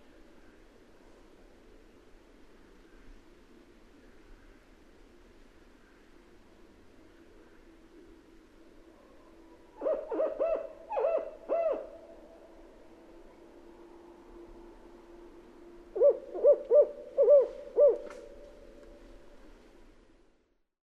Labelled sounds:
Fulvous Owl (Strix fulvescens)
- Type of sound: song